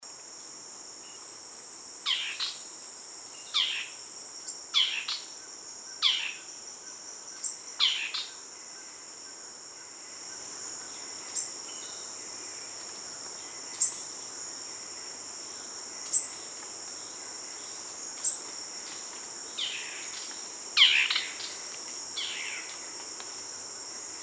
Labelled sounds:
Moustached Wren (Pheugopedius genibarbis)
- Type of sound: call, song
- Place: Parque Nacional da Amazônia, Brazil
- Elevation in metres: 90
- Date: 2000-11-21 09:37
- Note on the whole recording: Tracoá trail - transitional forest beside igarapé - natural calls and song of two birds in undergrowth on bank of igarapé